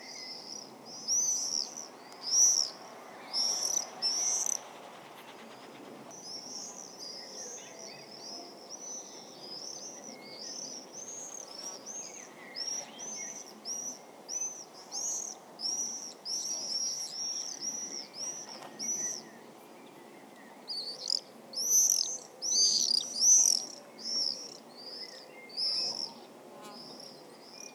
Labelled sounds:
Common Swift (Apus apus)
- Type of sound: flight call
- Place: Ravlunda skjutfält, Skåne, Sweden
- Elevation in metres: 30
- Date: 2018-07-28 06:00